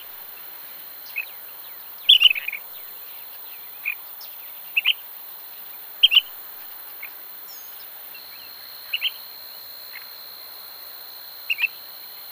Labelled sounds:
Ash-throated Flycatcher (Myiarchus cinerascens)